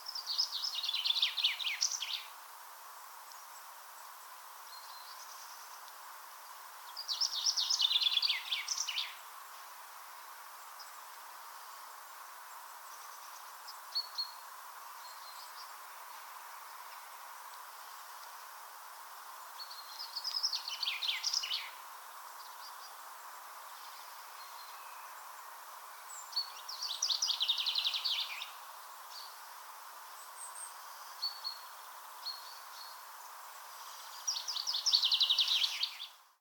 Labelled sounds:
Common Chaffinch (Fringilla coelebs)